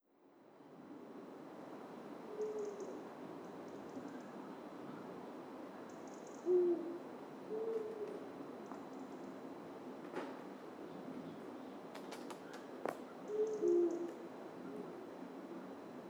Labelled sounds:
Eurasian Eagle-Owl (Bubo bubo)
- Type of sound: duet, song
- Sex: female, male
- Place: Lunteren, Ede, Gelderland, Netherlands
- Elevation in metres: 20
- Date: 2022-10-16 19:00